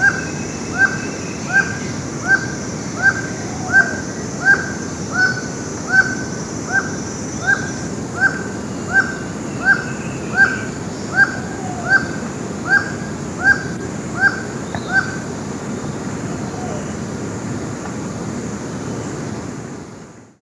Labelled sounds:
Chestnut-tipped Toucanet (Aulacorhynchus derbianus)
- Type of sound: song